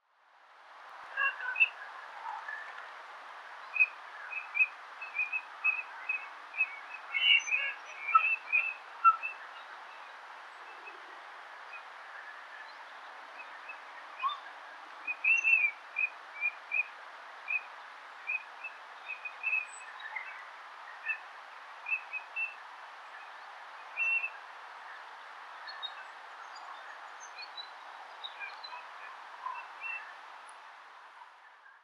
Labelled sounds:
Eurasian Teal (Anas crecca)
- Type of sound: call
- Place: Grimley, Worcestershire, England, United Kingdom
- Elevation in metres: 20
- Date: 2022-01-02 12:45